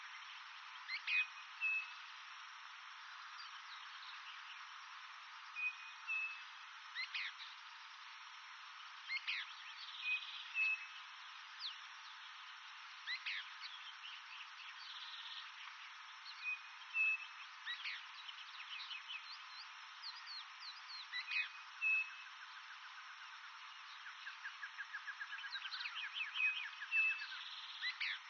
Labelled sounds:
Striped Cuckoo (Tapera naevia)
- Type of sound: song
- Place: Reserva Natural La Montaña del Ocaso, Quimbaya, Quindío, Colombia
- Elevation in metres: 1000
- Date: 2010-04-24 09:30
- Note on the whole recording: Ref: OCA118